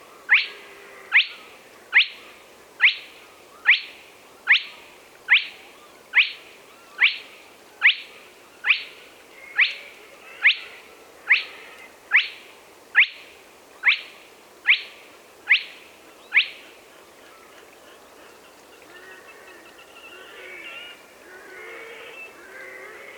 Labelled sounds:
Spotted Crake (Porzana porzana)
- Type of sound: song